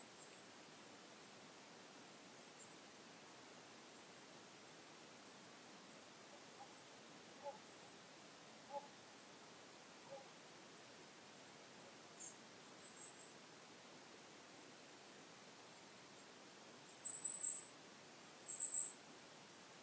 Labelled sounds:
Goldcrest (Regulus regulus)
- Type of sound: call